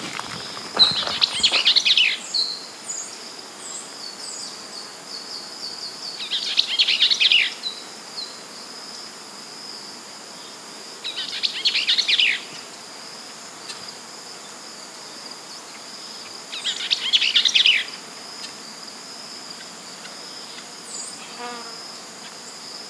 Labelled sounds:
Bell's Vireo (Vireo bellii)
- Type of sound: call, song
- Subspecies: arizonae
- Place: Pintail Slough, Havasu NWR, Mohave County, Arizona, United States
- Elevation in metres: 140
- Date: 2014-07-29 08:10
- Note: High pass filter ran and amplified. Along a marshy canal with cottonwoods and mesquite planted on the edges otherwise surrounded by ag fields. Same individual as XC288447